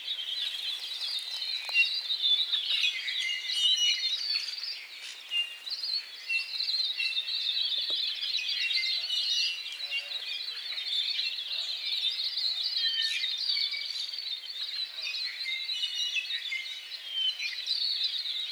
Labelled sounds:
Hawaii Akepa (Loxops coccineus)